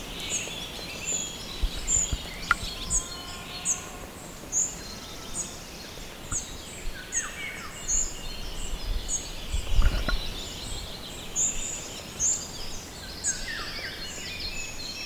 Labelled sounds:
Spotted Flycatcher (Muscicapa striata)
- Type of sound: song
- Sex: male
- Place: Gmina Leoncin (near Zamość), nowodworski, mazowieckie, Poland
- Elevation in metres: 70
- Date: 2017-05-14 06:00